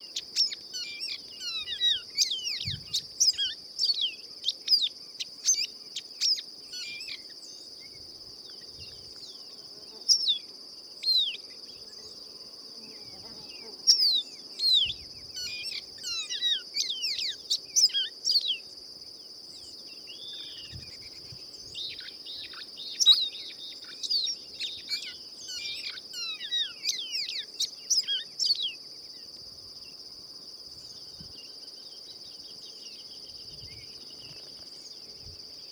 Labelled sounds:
Pearly-bellied Seedeater (Sporophila pileata)
- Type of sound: song
- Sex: male
- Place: Tibagi, Paraná, Brazil
- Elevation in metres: 1100
- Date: 2018-12-21 07:30